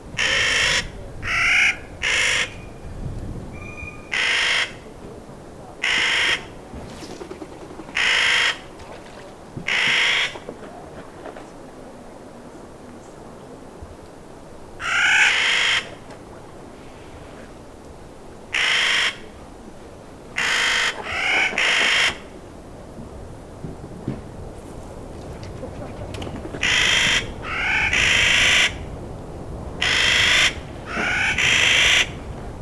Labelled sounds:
Clark's Nutcracker (Nucifraga columbiana)
- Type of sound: call
- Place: Lake George, Mammoth Lakes, Mono County, California, United States
- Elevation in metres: 2800
- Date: 2017-11-11 12:20
- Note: Recorded in a picnic area along the shore of a Lake. Human voices may be audible in the background. Habitat: open lodgepole pine forest. Equipment: Sony PCM-M10 recorder and a Sennheiser ME67 microphone. Edits: trimmed and normalized to -3 dB